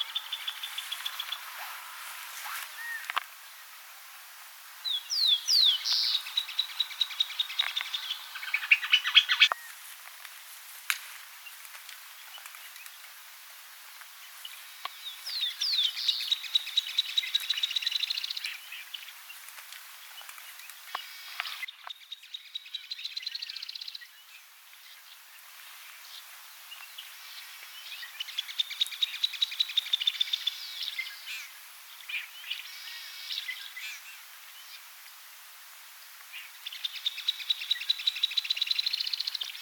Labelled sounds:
Dusky-tailed Canastero (Pseudasthenes humicola)
- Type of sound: song